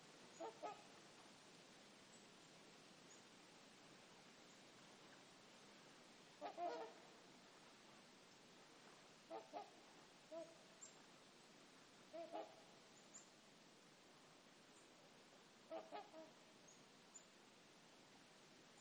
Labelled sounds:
Trumpeter Swan (Cygnus buccinator)
- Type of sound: call